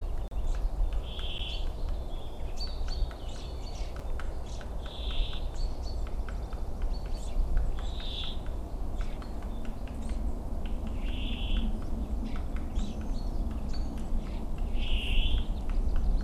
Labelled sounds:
Brambling (Fringilla montifringilla)
- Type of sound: song
- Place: Dahme-Spreewald (near Heidesee), Brandenburg, Germany
- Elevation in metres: 40
- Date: 2014-04-15 15:10